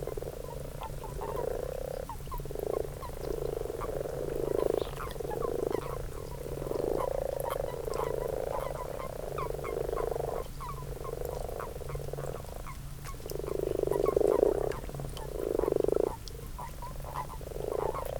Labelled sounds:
Common Frog (Rana temporaria)
- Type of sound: advertisement call